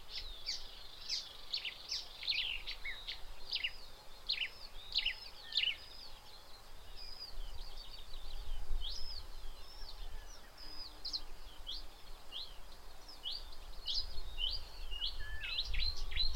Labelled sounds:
Marsh Warbler (Acrocephalus palustris)
- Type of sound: song